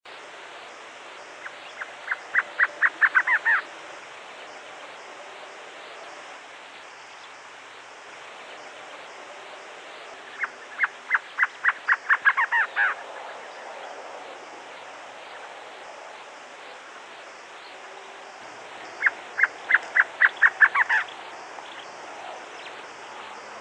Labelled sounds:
Silvery-cheeked Antshrike (Sakesphorus cristatus)
- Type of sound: duet, song
- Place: Santa Maria da Boa Vista, Pernambuco, Brazil
- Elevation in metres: 370
- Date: 1998-02-04 6:50
- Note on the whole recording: DCB 214-5